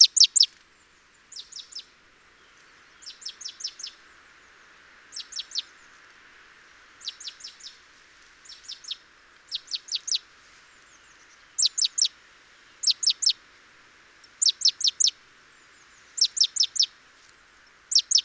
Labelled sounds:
Great Tit (Parus major)
- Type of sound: alarm call